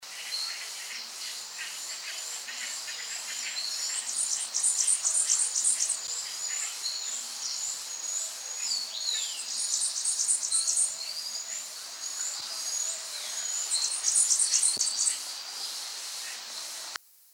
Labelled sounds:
Moustached Puffbird (Malacoptila mystacalis)
- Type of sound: song
- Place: Laguna de Pedro Palo, Tena, Cundinamarca, Colombia
- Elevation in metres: 2150
- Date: 2000-04-15 08:00
- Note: Also Coereba flaveola